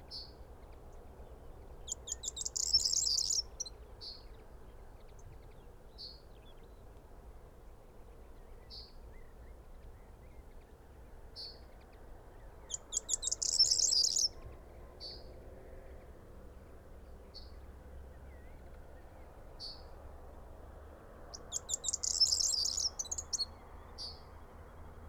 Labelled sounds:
Corn Bunting (Emberiza calandra)